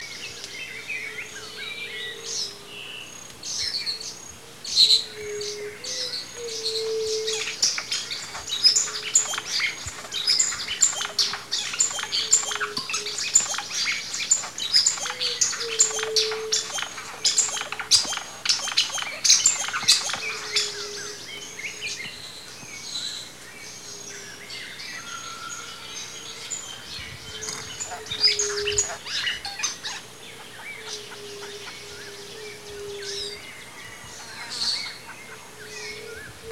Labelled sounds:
Curve-winged Sabrewing (Pampa curvipennis)
- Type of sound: song
- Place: Rancho Cielito, Tamaulipas 100 -, Mexico
- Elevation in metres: 1000
- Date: 2000-06-03 16:00